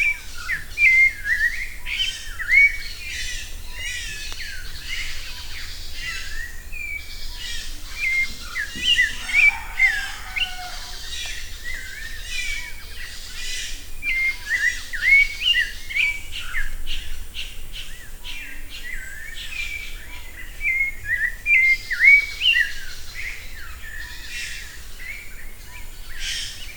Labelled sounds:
Clay-colored Thrush (Turdus grayi)